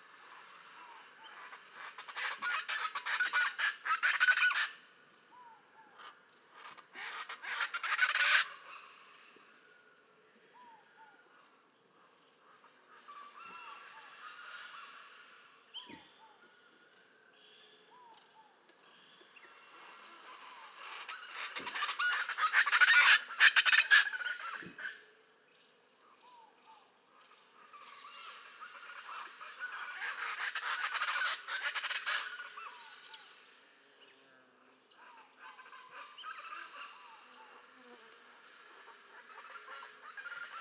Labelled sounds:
Rufous-bellied Chachalaca (Ortalis wagleri)